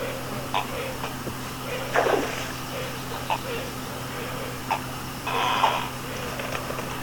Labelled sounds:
Greater Ani (Crotophaga major)
- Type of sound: call
- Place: La Selva Lodge, Sucumbios/Napo, Ecuador
- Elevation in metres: 230
- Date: 1991-02-11